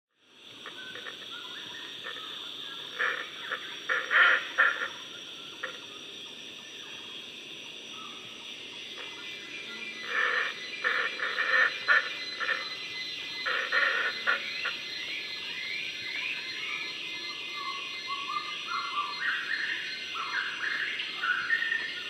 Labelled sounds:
Black Hornbill (Anthracoceros malayanus)